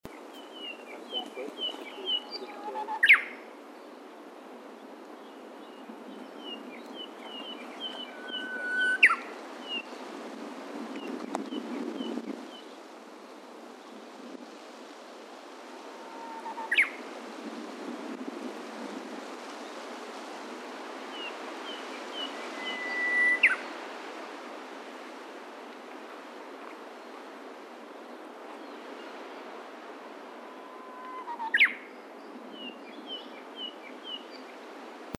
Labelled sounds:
Japanese Bush Warbler (Horornis diphone)
- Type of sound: song
- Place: Koke'e area, Kaua'i, Hawaii, United States
- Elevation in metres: 1250
- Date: 2008-03-19 09:30